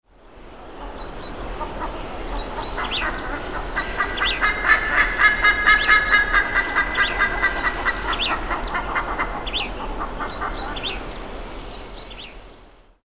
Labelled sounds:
Black-faced Ibis (Theristicus melanopis)
- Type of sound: song
- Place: PN Lanin-Piedra Mala, Lago Paimun, Neuquen, Argentina
- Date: 2003-02-02